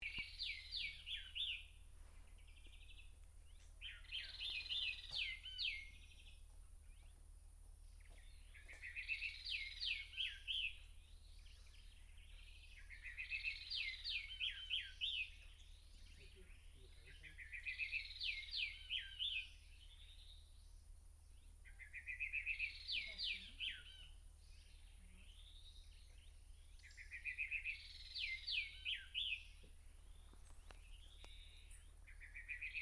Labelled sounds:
Grey-capped Warbler (Eminia lepida)
- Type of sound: song
- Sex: female, male
- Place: Ngorongoro, Arusha Region, Tanzania
- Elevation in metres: 2400
- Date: 2017-02-10 18:00
- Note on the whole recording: Two birds duetting in gardens of the Lodge. At edge of forest, in vines about 1-2m off the ground. Recording not modified. There were 3 birds in the group, one was "begging" but was in adult plumage